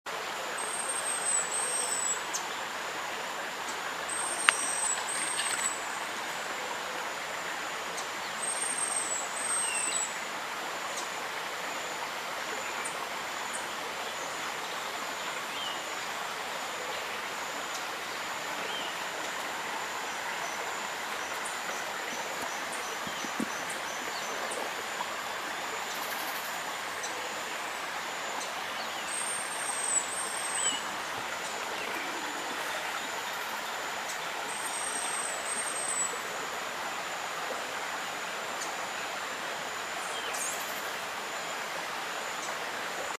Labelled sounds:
Masked Tanager (Stilpnia nigrocincta)
- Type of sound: song
- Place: Finca El Danubio, Morelia (Caquetá), Colombia
- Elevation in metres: 400
- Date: 2017-04-10 8:30
- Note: Three indiviuals foaring in the canopy of secondary forest